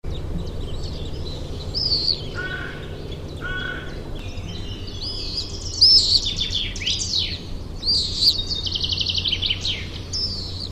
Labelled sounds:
Pallid Swift (Apus pallidus)
- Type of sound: flight call
- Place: Spezzano della Sila, Province of Cosenza, Calabria, Italy
- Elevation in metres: 1200
- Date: 2015-06-30 08:30